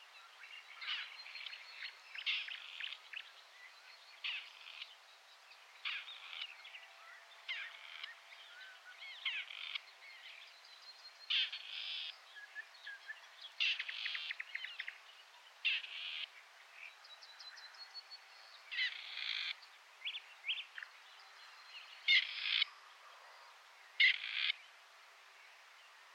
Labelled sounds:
Grey Partridge (Perdix perdix)
- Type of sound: song
- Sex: male
- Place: Gmina Baranów (near Pogonów), Powiat puławski, Lubelskie, Poland
- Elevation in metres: 120
- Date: 2021-05-21 20:10
- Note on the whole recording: meadow near the river